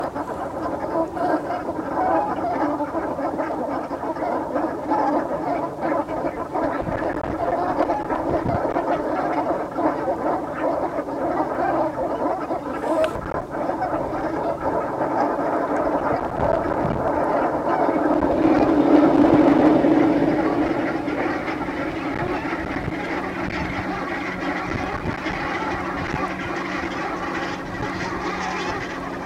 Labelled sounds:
Brant Goose (Branta bernicla)
- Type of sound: call
- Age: adult
- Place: Vains, Manche, Normandy, France
- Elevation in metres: 10
- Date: 2023-02-23 19:00